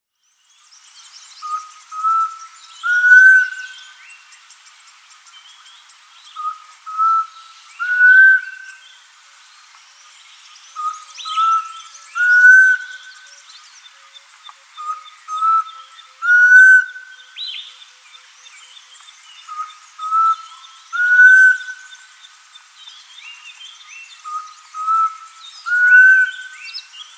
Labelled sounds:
Black Cuckoo (Cuculus clamosus)
- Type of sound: song
- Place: Port Alfred, Eastern Cape, South Africa
- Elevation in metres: 0
- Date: 2017-10-07 07:37
- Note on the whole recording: calling from tall pines in valley woodland